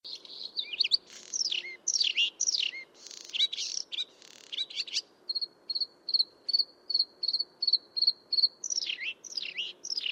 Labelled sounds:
Bluethroat (Luscinia svecica)
- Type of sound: song
- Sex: male
- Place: Porsanger, Finnmark, Norway
- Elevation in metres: 20
- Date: 2006-05-23 22:00